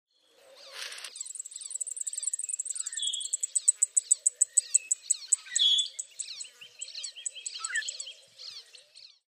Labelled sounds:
White-winged Widowbird (Euplectes albonotatus)
- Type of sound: song
- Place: Punda Maria area, Kruger National Park, Limpopo, South Africa
- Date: 2013-02-08 08:00